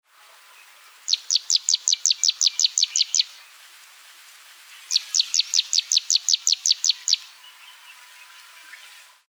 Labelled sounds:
Tawny-flanked Prinia (Prinia subflava)
- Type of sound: song
- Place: Bunyangabu, Kabarole, Western Region, Uganda
- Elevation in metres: 1300
- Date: 2015-03-04 11:02
- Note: Habitat: shrubland, secondary evergreen forest